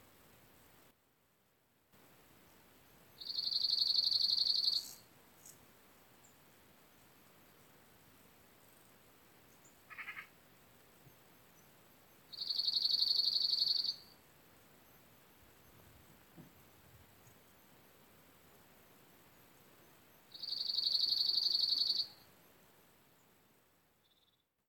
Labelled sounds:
Cirl Bunting (Emberiza cirlus)
- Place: Saint-Arailles, Gers, Occitanie, France
- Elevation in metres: 170
- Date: 2020-07-08 16:30
- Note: Siesta time